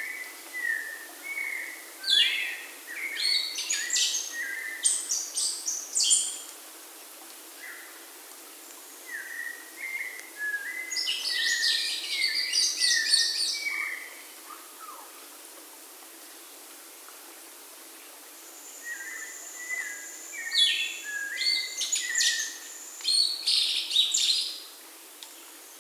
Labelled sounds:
Yellow-legged Thrush (Turdus flavipes)